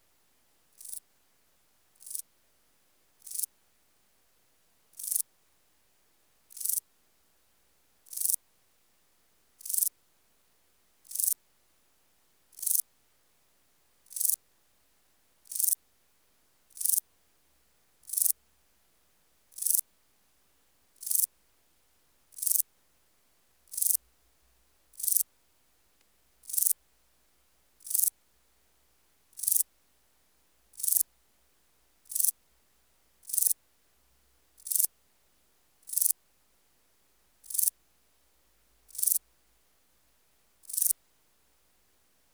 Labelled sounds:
Common Straw Grasshopper (Euchorthippus declivus)
- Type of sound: calling song